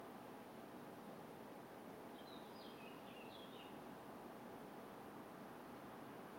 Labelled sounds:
Eurasian Blackcap (Sylvia atricapilla)
- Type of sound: nocturnal flight call
- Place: Reims, Marne, Grand Est, France
- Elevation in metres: 100
- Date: 2020-04-26 01:00